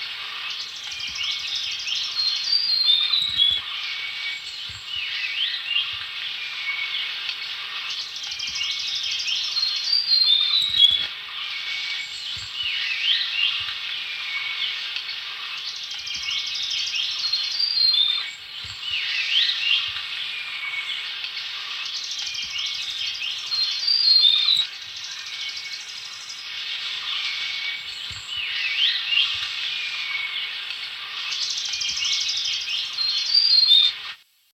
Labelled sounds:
Yellow-billed Nuthatch (Sitta solangiae)
- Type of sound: song